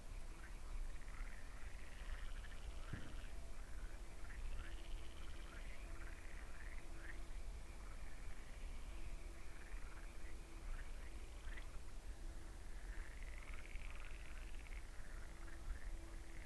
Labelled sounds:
Baillon's Crake (Zapornia pusilla)